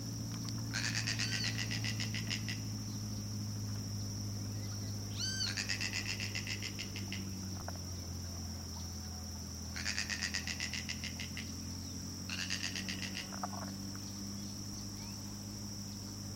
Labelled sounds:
Snail Kite (Rostrhamus sociabilis)
- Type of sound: song
- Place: Yure, Santa Cruz de Yojoa, Cortés, Honduras
- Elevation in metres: 650
- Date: 2018-12-27 09:30